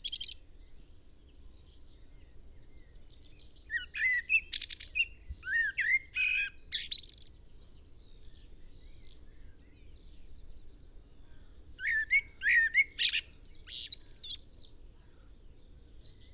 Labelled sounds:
Common Blackbird (Turdus merula)
- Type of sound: song